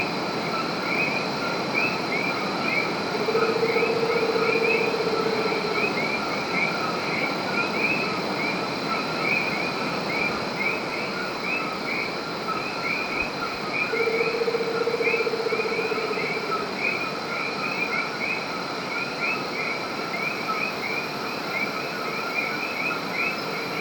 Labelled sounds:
Puerto Rican Owl (Gymnasio nudipes)
- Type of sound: song